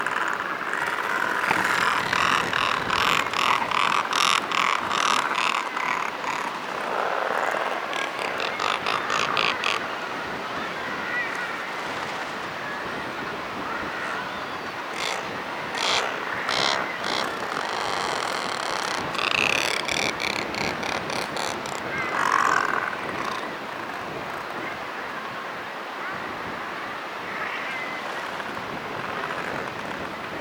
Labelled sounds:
Razorbill (Alca torda)
- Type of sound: call, song
- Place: Westfjords Region, Iceland
- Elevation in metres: 140
- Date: 2018-07-19 22:00